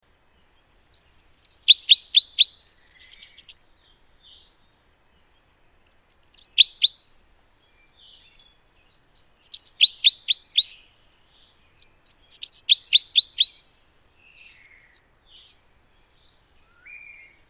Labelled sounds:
Red Crossbill (Loxia curvirostra)
- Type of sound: song
- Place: Samish Island, Skagit Co., Washington, United States
- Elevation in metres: 20
- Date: 2011-04-22 07:15
- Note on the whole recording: 'Type 4' Natural vocalization; song from a young male perched on the top of a tall conifer